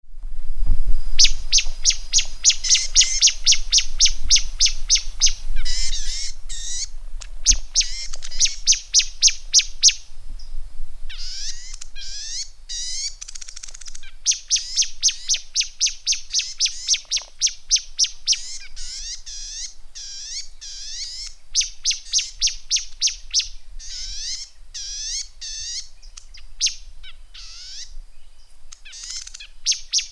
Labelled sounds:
Lazy Cisticola (Cisticola aberrans)
- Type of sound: alarm call, song
- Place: Crystal Springs Mountain Resort, Pilgrim's Rest, Mpumalanga, South Africa
- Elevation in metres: 1600
- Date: 2015-11-10 06:30
- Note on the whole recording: Pair of Lazies along the scrubby border of a pine plantation and an open, protea-dotted slope. The species occurred alongside Wailing Cisticola at this location. Some noise from baboons in the background. I played a brief clip of their calls, to which they responded very aggressively by calling loudly, flying towards me and cocking their tails